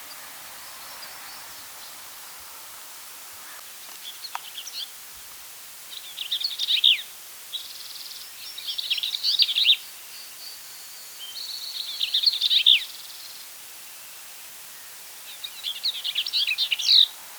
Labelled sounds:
Bell's Vireo (Vireo bellii)
- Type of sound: song
- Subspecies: pusillus
- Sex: male
- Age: adult
- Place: Bommer Canyon Community Park (near Irvine), Orange County, California, United States
- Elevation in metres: 130
- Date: 2021-05-11 07:30
- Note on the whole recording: Audio-Technica ATR 6550 Tascam DR-05 Audacity